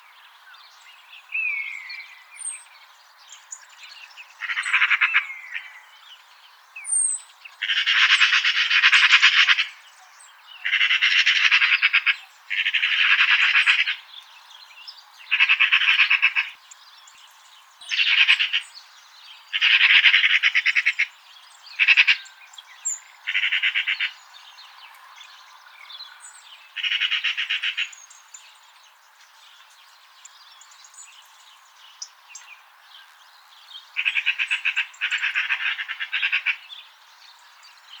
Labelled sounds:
Eurasian Magpie (Pica pica)
- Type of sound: alarm call, threat calls
- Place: Magliano in Toscana, Provincia di Grosseto, Toscana, Italy
- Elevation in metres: 130
- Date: 2011-11-12 11:00